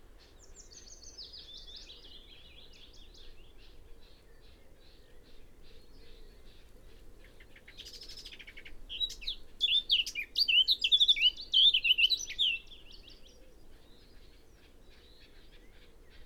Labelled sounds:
Willow Warbler (Phylloscopus trochilus)
- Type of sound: song